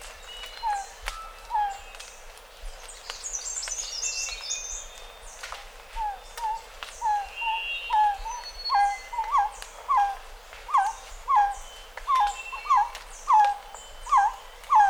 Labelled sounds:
Resplendent Quetzal (Pharomachrus mocinno)
- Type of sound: song